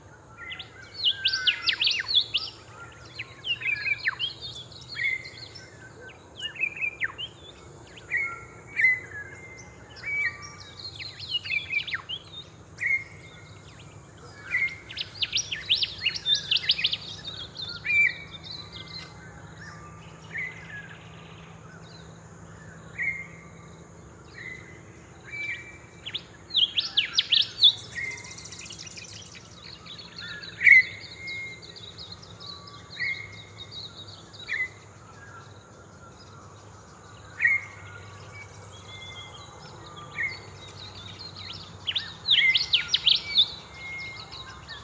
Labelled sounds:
Rufous Whistler (Pachycephala rufiventris)
- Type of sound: song
- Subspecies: rufiventris
- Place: Aspley, Brisbane City, Queensland, Australia
- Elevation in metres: 30
- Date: 2020-10-31 05:29